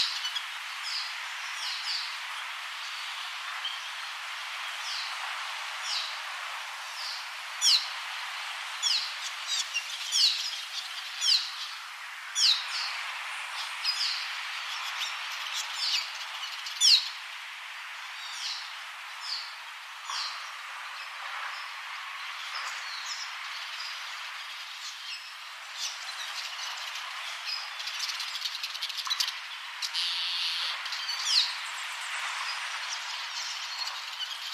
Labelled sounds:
Cave Swallow (Petrochelidon fulva)
- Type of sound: call